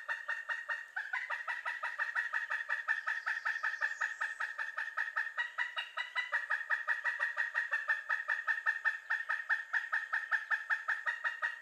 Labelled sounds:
Pileated Woodpecker (Dryocopus pileatus)
- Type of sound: call